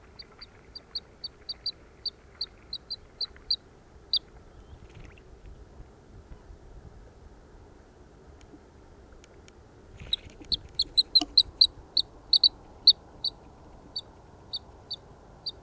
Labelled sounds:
Little Stint (Calidris minuta)
- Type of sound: flight call
- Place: Hyères, Var, Provence-Alpes-Côte d'Azur, France
- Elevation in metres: 0
- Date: 2018-02-04 12:00